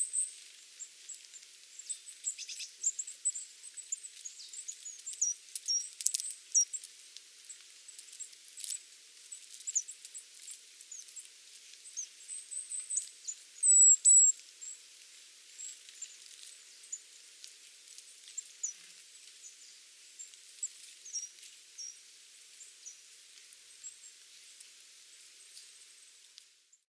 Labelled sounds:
Goldcrest (Regulus regulus)
- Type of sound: call